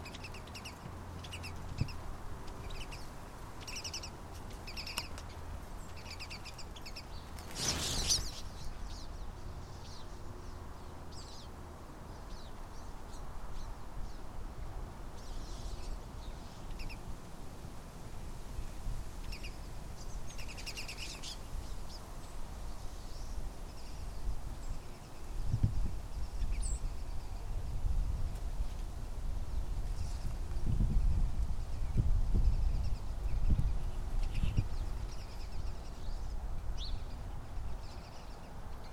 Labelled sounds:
Pine Siskin (Spinus pinus)